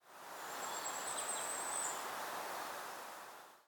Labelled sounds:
Common Firecrest (Regulus ignicapilla)
- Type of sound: song
- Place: Praia do Forte do Cão, Caminha, Viana do Castelo, Portugal
- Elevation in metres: 0
- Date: 2022-02-05 11:49